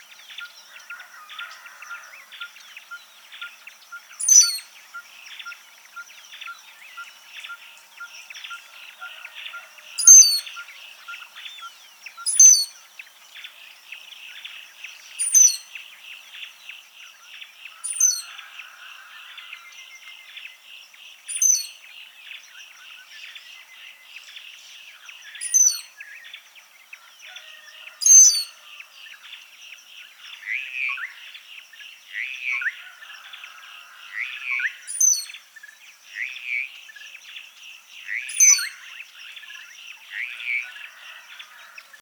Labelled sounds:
Scaly Chatterer (Argya aylmeri)
- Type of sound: call